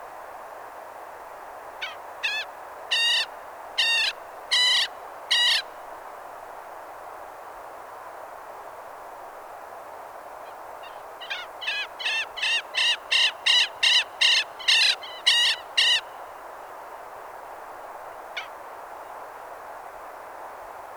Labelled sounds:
Southern Lapwing (Vanellus chilensis)
- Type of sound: alarm call